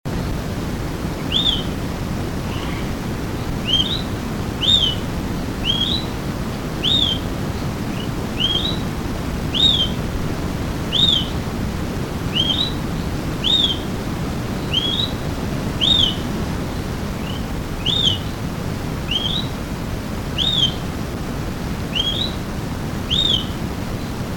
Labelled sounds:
Smoke-colored Pewee (Contopus fumigatus)
- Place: PNN Picachos, río Pato cuenca alta, Colombia
- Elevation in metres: 1300
- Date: 1997-11-01